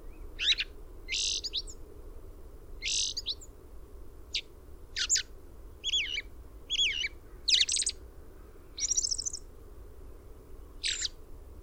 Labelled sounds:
Common Blackbird (Turdus merula)